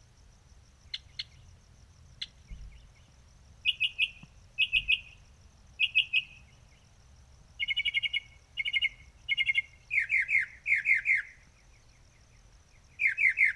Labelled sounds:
Northern Mockingbird (Mimus polyglottos)
- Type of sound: song